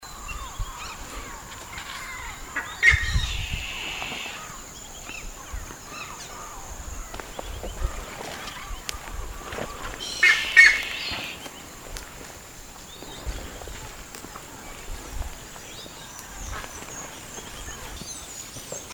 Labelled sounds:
Buff-necked Ibis (Theristicus caudatus)
- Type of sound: song
- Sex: male
- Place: Puerto Lopez, Meta, Colombia
- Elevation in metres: 170
- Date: 2013-03-06 10:30